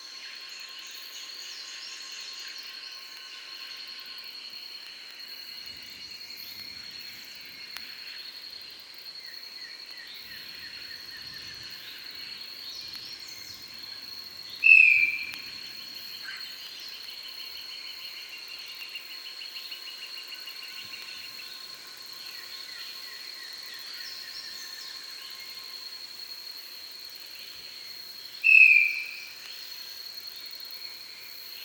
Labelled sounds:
Brown Tinamou (Crypturellus obsoletus)
- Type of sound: call